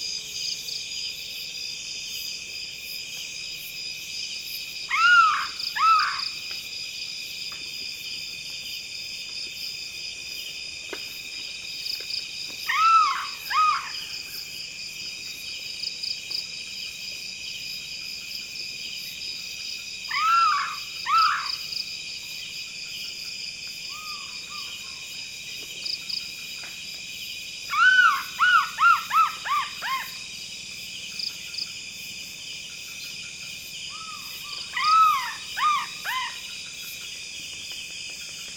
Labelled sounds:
Moluccan Owlet-nightjar (Aegotheles crinifrons)